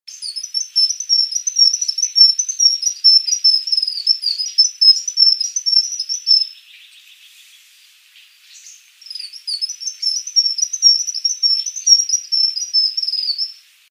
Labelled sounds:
Garnet Robin (Eugerygone rubra)
- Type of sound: song
- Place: Baliem Valley, Indonesia
- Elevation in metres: 3400
- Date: 2009-07-26